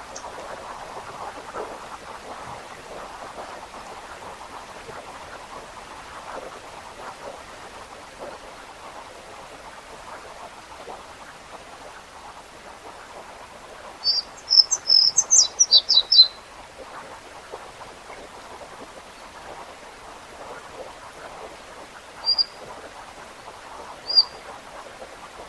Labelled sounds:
Semicollared Flycatcher (Ficedula semitorquata)
- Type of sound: song